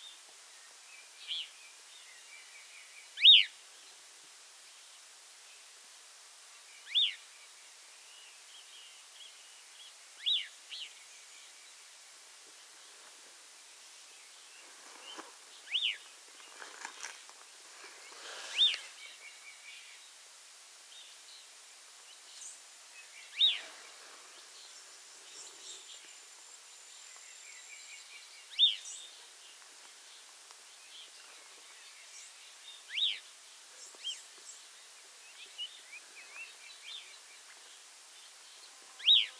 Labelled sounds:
Lesser Elaenia (Elaenia chiriquensis)